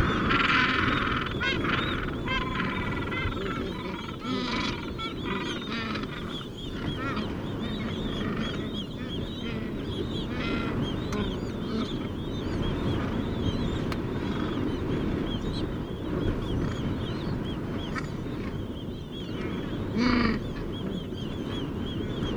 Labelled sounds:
Gentoo Penguin (Pygoscelis papua)
- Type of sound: call